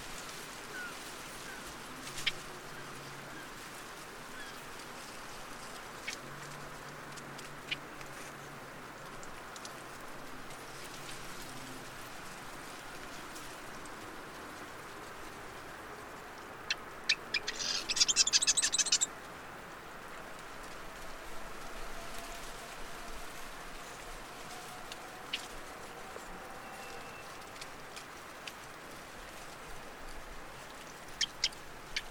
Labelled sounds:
Marsh Wren (Cistothorus palustris)